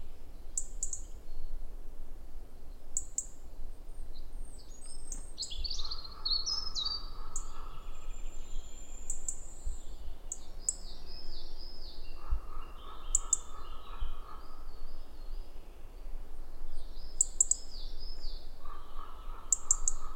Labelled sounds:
European Robin (Erithacus rubecula)
- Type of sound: alarm call